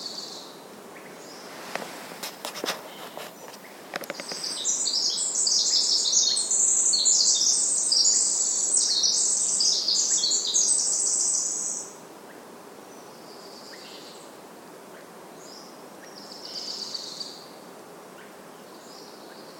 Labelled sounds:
Pacific Wren (Troglodytes pacificus)
- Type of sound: song